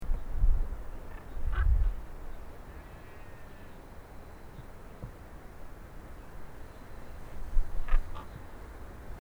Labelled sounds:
Northern Raven (Corvus corax)
- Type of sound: flight call
- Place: Mill (near Quendale), Shetland Islands, Scotland, United Kingdom
- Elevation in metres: 10
- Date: 2020-01-09 11:00